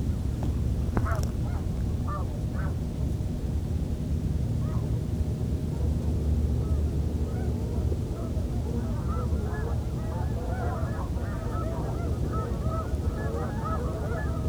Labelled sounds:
Snow Goose (Anser caerulescens)
- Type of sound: call